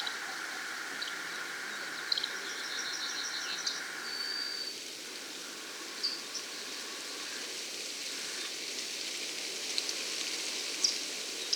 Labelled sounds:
Pine Bunting (Emberiza leucocephalos)